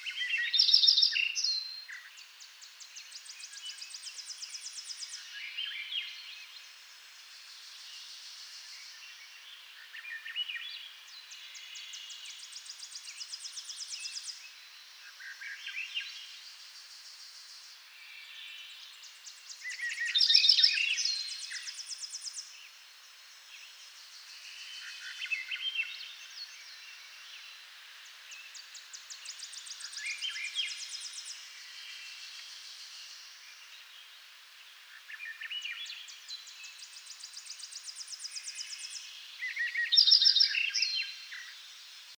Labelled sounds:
Lincoln's Sparrow (Melospiza lincolnii)
- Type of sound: song